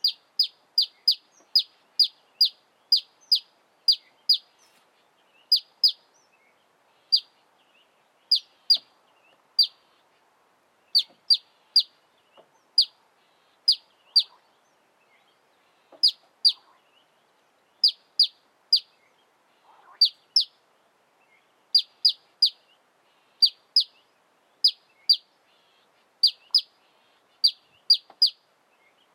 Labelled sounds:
Malachite Sunbird (Nectarinia famosa)